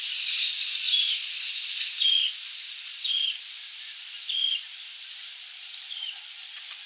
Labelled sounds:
Dunlin (Calidris alpina)
- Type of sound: call
- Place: Nordfriesland (near Reußenköge), Schleswig-Holstein, Germany
- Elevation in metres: 0
- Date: 2018-09-17 05:00